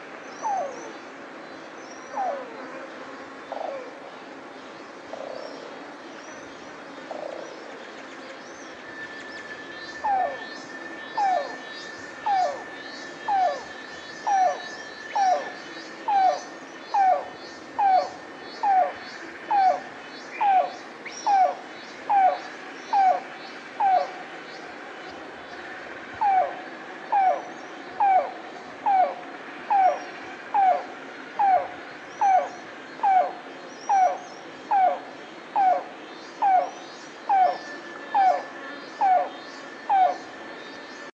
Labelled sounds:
Pearly-breasted Cuckoo (Coccyzus euleri)
- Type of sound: call, song
- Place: Estação Ecológica de Murici, Murici, Alagoas, Brazil
- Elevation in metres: 600
- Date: 2017-11-05 8:01
- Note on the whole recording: DCB 743-3c